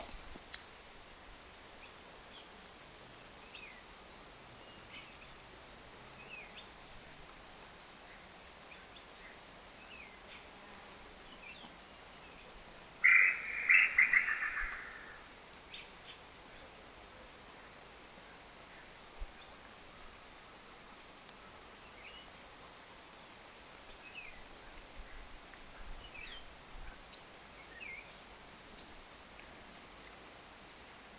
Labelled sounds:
Tataupa Tinamou (Crypturellus tataupa)
- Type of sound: song
- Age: adult
- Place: Jaci Paraná -- Porto Velho, Rondônia, Brazil
- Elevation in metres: 100
- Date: 2024-03-03 09:00